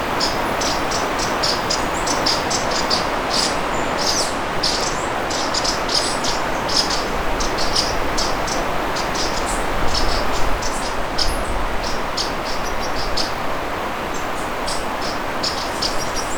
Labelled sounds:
Dusky-faced Tanager (Mitrospingus cassinii)
- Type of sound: song